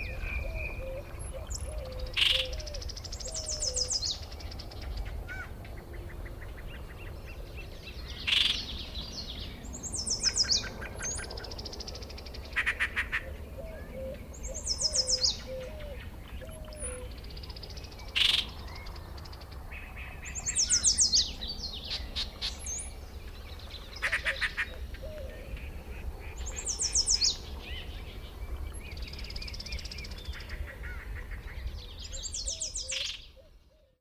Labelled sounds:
Yellow-breasted Chat (Icteria virens)
- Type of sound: call